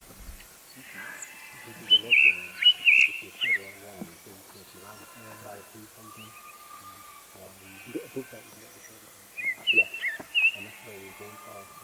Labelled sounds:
Kessler's Thrush (Turdus kessleri)
- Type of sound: song
- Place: Haixi, Qinghai, China
- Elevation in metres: 3300
- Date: 2014-07-04 08:30